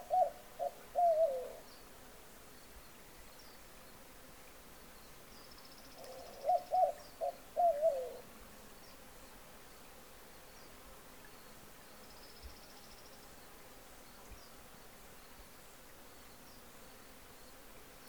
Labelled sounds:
White-winged Dove (Zenaida asiatica)